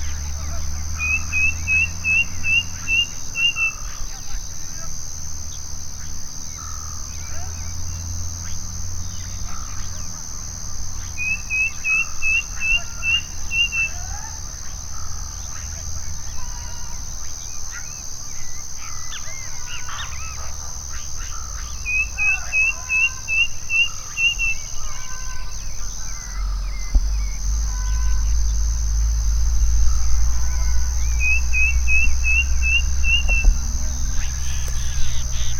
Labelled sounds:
Striped Cuckoo (Tapera naevia)
- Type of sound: song